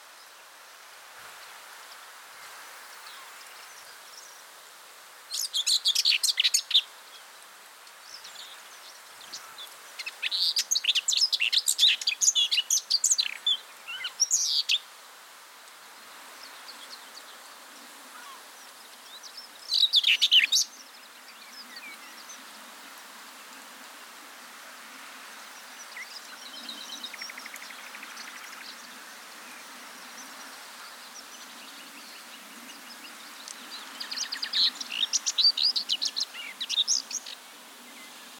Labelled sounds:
Common Whitethroat (Curruca communis)
- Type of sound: song